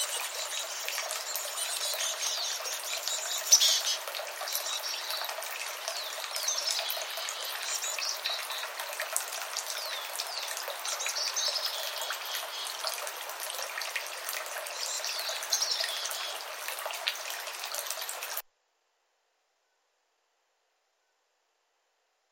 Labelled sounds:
Black-capped Chickadee (Poecile atricapillus)